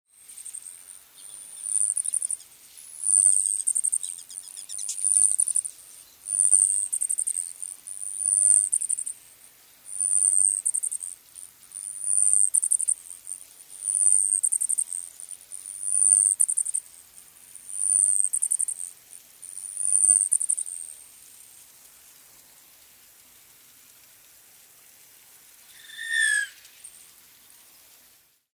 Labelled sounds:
Allen's Hummingbird (Selasphorus sasin)
- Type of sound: flight display
- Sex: male
- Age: adult
- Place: Tijuana River Valley, Sunset Park, San Diego, California, United States
- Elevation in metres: 10
- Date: 2022-01-20 08:58
- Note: display flight